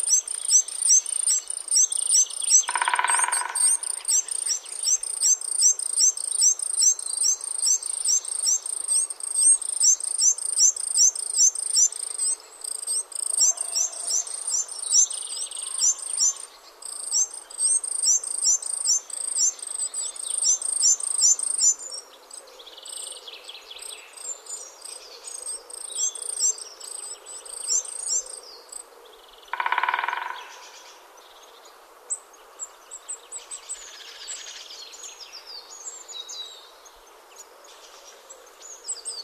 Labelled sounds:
Coal Tit (Periparus ater)
- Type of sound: extended song